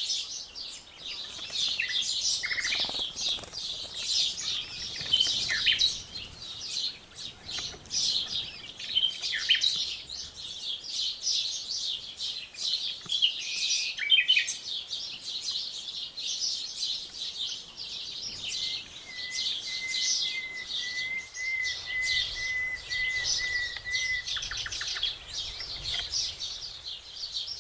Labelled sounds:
House Sparrow (Passer domesticus)